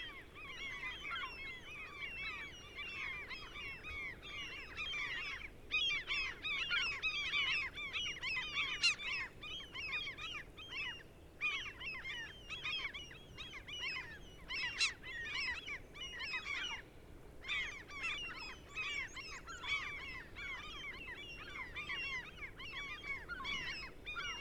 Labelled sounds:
Common Gull (Larus canus)
- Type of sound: flight call